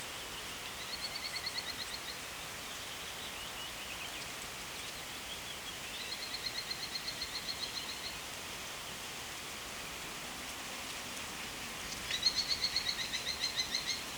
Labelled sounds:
Merlin (Falco columbarius)
- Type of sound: alarm call
- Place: Stekenjokk, Lappland, Sweden
- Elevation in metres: 800
- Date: 2021-06-22 18:19
- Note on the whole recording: Wet brushland just below barren polar meadows. Most clearly heard 00:22